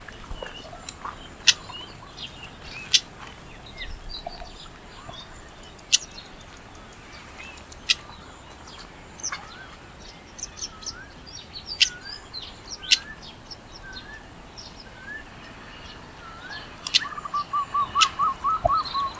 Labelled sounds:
Booted Warbler (Iduna caligata)
- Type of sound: call
- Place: Tambon Bo Kradan, Amphoe Pak Tho, Chang Wat Ratchaburi, Thailand
- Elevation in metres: 10
- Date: 2021-02-28 08:00